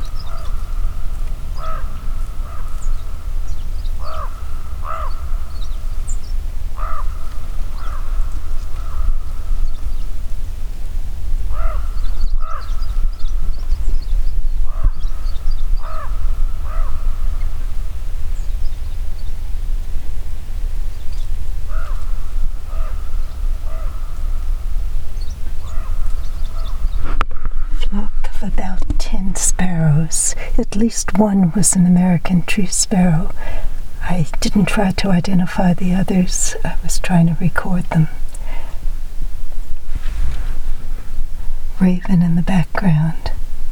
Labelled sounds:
American Tree Sparrow (Spizelloides arborea)
- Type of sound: call